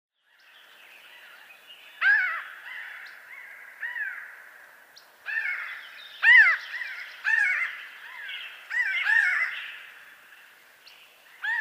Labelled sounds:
Pinyon Jay (Gymnorhinus cyanocephalus)
- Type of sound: call, flight call
- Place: Mono Lake, south end, California, United States
- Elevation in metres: 2000
- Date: 2013-05-15 06:43
- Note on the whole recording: flock moving through open Jeffrey Pine forest I think the one loud call at 0:47 is Williamson's Sapsucker